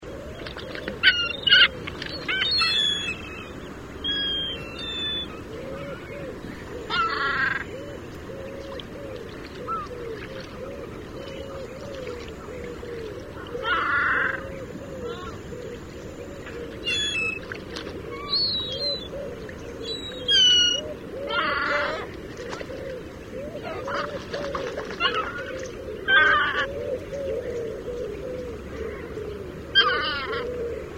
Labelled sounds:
Yellow-legged Gull (Larus michahellis)
- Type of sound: call
- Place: Estany d'Ivars-Vilasana, El Pla d'Urgell, Catalunya, Spain
- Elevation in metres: 240
- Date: 2018-07-27 09:30